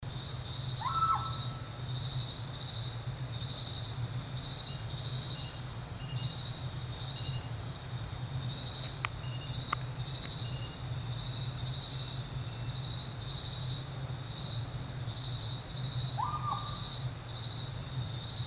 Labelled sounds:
Spectacled Owl (Pulsatrix perspicillata)
- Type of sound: call
- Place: Río Santiago Nature Resort, Masica, Atlántida, Honduras
- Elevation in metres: 160
- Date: 2016-02-01 19:00